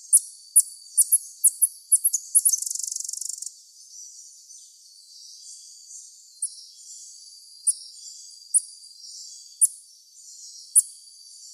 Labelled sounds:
Dusky Bush Tanager (Chlorospingus semifuscus)
- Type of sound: song